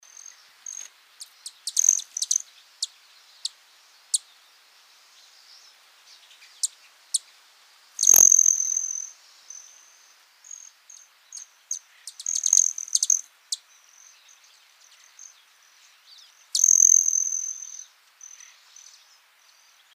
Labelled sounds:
Broad-tailed Hummingbird (Selasphorus platycercus)
- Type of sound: call, wing whine
- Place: Portal, Arizona, United States
- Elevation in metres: 1400
- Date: 2013-04-13 07:07
- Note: adult male near feeder